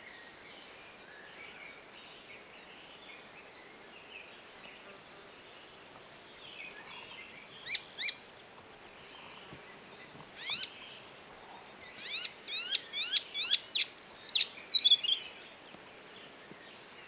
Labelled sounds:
Icterine Warbler (Hippolais icterina)
- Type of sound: song